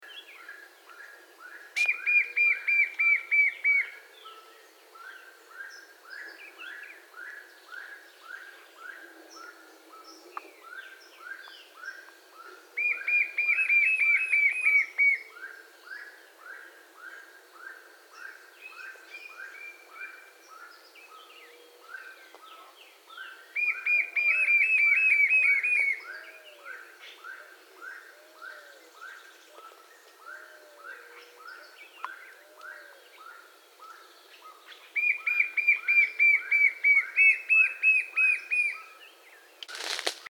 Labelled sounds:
White-shouldered Fire-eye (Pyriglena leucoptera)
- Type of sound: song
- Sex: female, male
- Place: Estação Ecológica de Santa Lúcia, Santa Teresa, Espírito Santo, Brazil
- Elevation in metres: 700
- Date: 2016-08-18 09:00
- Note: A couple was foraging in dense vegetation near the ground